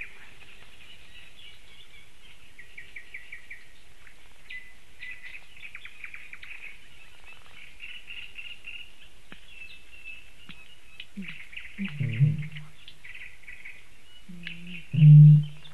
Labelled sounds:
Eurasian Bittern (Botaurus stellaris)
- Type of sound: song